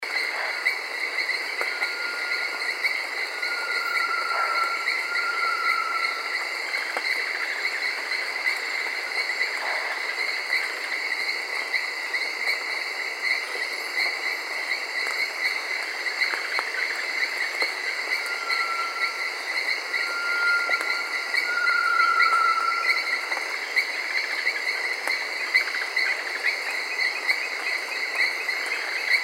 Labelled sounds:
Great Tinamou (Tinamus major)
- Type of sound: song
- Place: Brownsberg, Suriname
- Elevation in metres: 460
- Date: 2011-03-16 18:55
- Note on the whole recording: Possibly response to whistled imitation. Song a dusk from ground inside tall terra firme forest edge by compound. Unseen